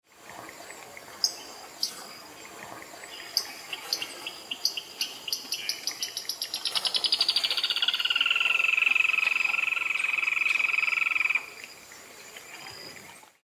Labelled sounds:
Blue Malkoha (Ceuthmochares aereus)
- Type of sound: song
- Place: Mubwindi trail, Ruhija, Bwindi Impenetrable Forest, Uganda
- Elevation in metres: 2200
- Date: 2015-02-27 11:28
- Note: Habitat: swamp, primary forest